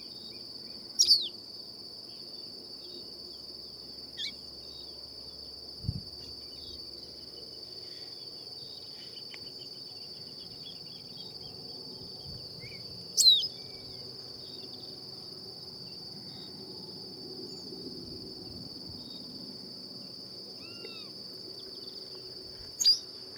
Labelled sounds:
Pearly-bellied Seedeater (Sporophila pileata)
- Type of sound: call